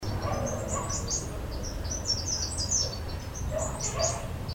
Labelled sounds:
Grey-throated Warbler (Myiothlypis cinereicollis)
- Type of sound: call
- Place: La Vega, Vereda La Libertad (Cundinamarca-Colombia), Colombia
- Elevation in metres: 1500
- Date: 2012-01-07 08:00